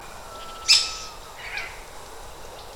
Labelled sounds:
Squirrel Cuckoo (Piaya cayana)
- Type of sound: call
- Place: Tehuantepec, Oaxaca, Mexico
- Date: 2001-03-16 08:00
- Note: ID certainty 100%. (Archiv. tape 123 side A track 40 seq. A)